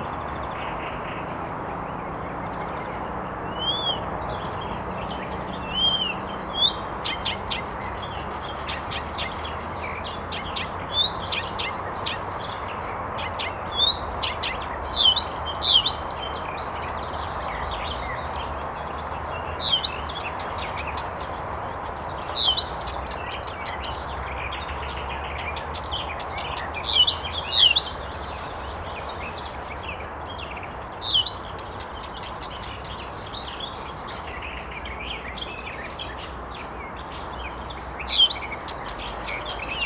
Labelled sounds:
Blyth's Reed Warbler (Acrocephalus dumetorum)
- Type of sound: song